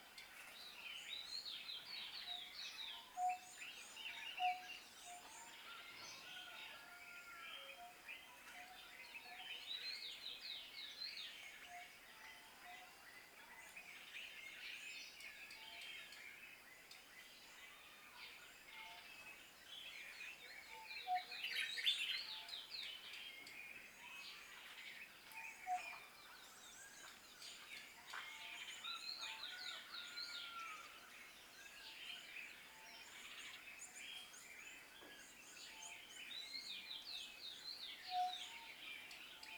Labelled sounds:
Tropical Boubou (Laniarius major)
- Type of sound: song